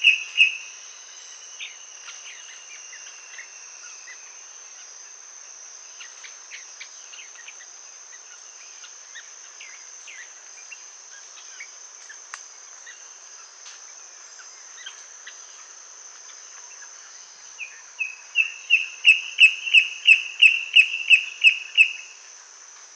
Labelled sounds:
Bamboo Antshrike (Cymbilaimus sanctaemariae)